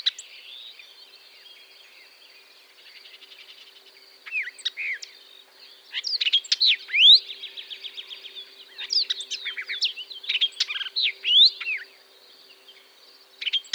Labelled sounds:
Hooded Oriole (Icterus cucullatus)